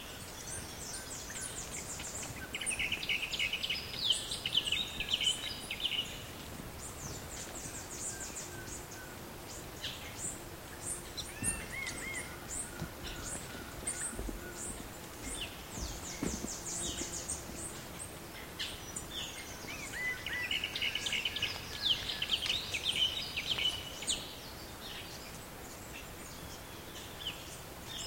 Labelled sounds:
Colombian Mountain Grackle (Macroagelaius subalaris)
- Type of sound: song
- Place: Soatá, Alto Onzaga, Santander, Colombia
- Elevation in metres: 2500
- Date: 2005-10-04 9:10